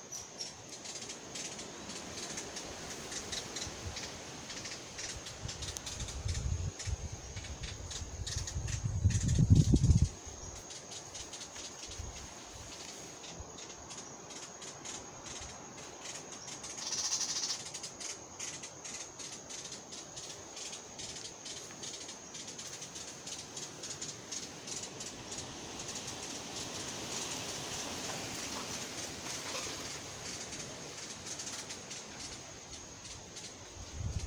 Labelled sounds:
Bay Wren (Cantorchilus nigricapillus)
- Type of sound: call